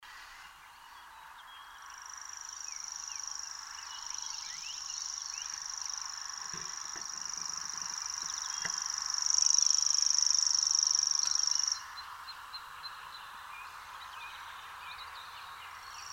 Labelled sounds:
Common Grasshopper Warbler (Locustella naevia)
- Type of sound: song
- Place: Meadow Nannhofen, Oberbayern, Bayern, Germany
- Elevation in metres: 550
- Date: 2017-06-01 22:00